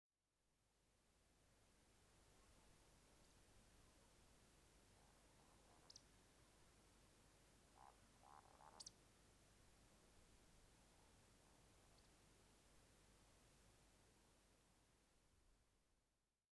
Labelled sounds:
Eurasian Woodcock (Scolopax rusticola)
- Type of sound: flight call
- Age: adult
- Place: Rùm, Highland Council, Scotland, United Kingdom
- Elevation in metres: 10
- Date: 2022-04-14 05:16